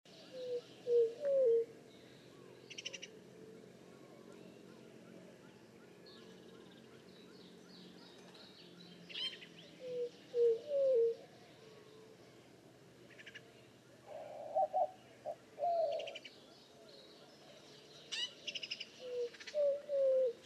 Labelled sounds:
White-tipped Dove (Leptotila verreauxi)
- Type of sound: song, song variant
- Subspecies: angelica
- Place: Parque La Colorada, Álamos, Sonora, Mexico
- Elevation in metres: 400
- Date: 2018-07-27 06:22